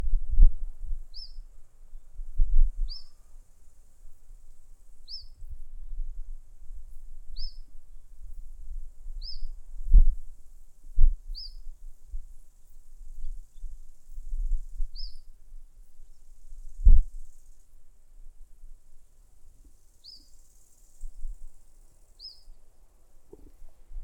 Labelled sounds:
Common Chiffchaff (Phylloscopus collybita)
- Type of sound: call
- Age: juvenile
- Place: Arrondissement d'Orléans (near Chécy), Loiret, Centre-Val de Loire, France
- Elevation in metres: 110
- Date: 2023-08-15 15:00
- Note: calls of a young